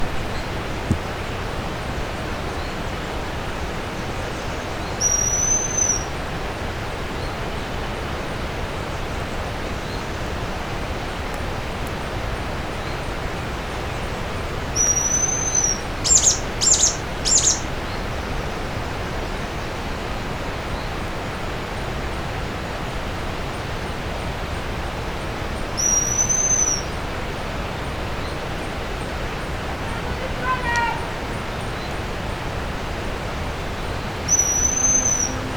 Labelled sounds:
Maroon-belted Chat-Tyrant (Ochthoeca thoracica)
- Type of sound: song
- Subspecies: thoracica
- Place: Chakone, La Paz, BO, Bolivia
- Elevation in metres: 3000
- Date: 2006-10-05 07:05
- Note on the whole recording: track T1188. Habitat: Chusquea, edge of Rio Keara. Weather: Cold, variable, overcast. Perch height: 3m. Distance to observer: 8m. Id-ed by: Voice+sight. Sex of main vocalizer: M?. Number vocalizing: 1